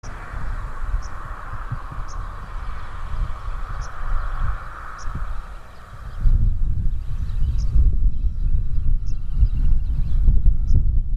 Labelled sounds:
Corn Bunting (Emberiza calandra)
- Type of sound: call
- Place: complejo endorréico de las cabezas de san juan, sevilla, andalucía, Spain
- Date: 2014-04-12